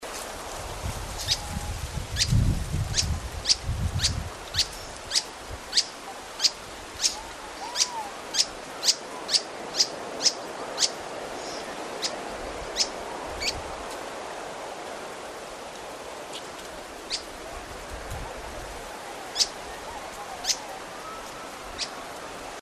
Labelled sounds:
Necklaced Spinetail (Synallaxis stictothorax)
- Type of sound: call
- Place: Parque Nacional Machalilla, Manabí, Ecuador
- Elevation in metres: 60
- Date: 2012-07-25 15:00